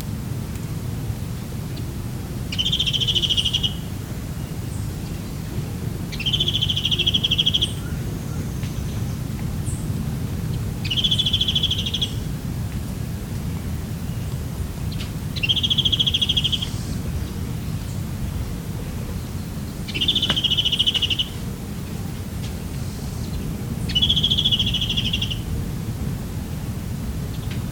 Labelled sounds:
Trilling Gnatwren (Ramphocaenus melanurus)
- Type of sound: song